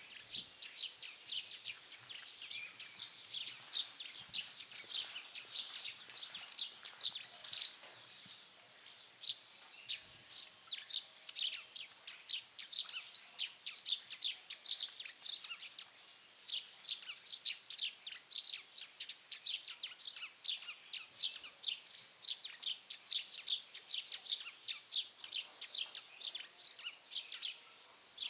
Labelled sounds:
Eurasian Tree Sparrow (Passer montanus)